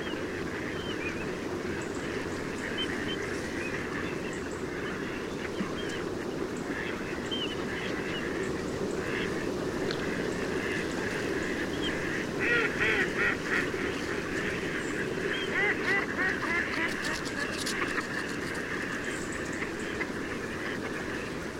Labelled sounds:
Mallard (Anas platyrhynchos)
- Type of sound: call